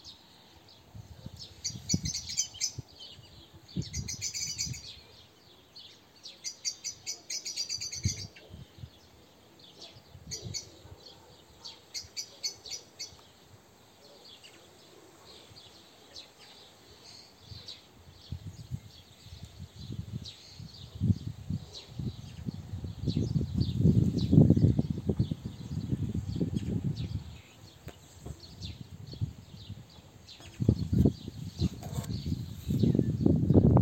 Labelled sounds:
Common Blackbird (Turdus merula)
- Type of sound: alarm call